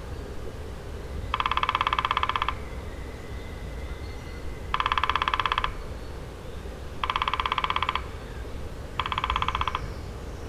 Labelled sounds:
Lesser Spotted Woodpecker (Dryobates minor)
- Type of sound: drumming